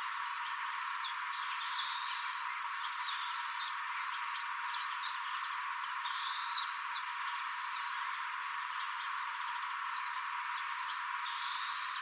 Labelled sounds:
Common Chiffchaff (Phylloscopus collybita)
- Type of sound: subsong